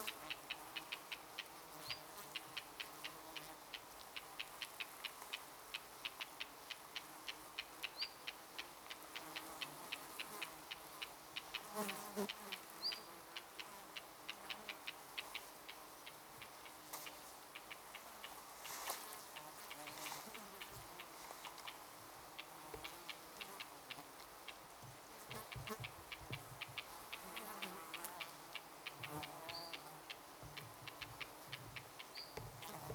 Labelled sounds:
Red-flanked Bluetail (Tarsiger cyanurus)
- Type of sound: call
- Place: Gorod Yakutsk, Sakha (Yakutiya) Republits, Russian Federation
- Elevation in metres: 160
- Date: 2017-07-02 14:30